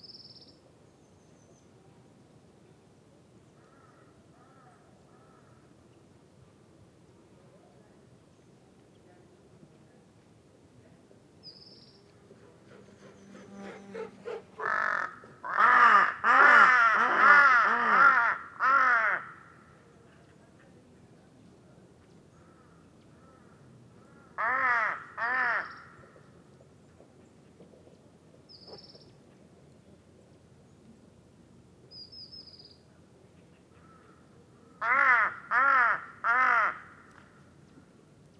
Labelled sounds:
Large-billed Crow (Corvus macrorhynchos)
- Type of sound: call